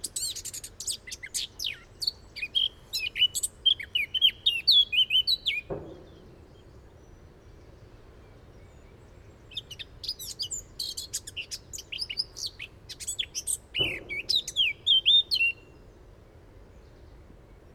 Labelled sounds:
Eurasian Blackcap (Sylvia atricapilla)
- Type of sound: song